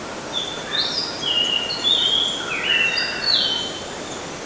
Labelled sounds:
Spot-throat (Modulatrix stictigula)
- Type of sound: song
- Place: Dibililo camp, Mafwemiro forest, Mpwapwa, Dodoma Region, Tanzania
- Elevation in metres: 1972
- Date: 2019-06-08 06:26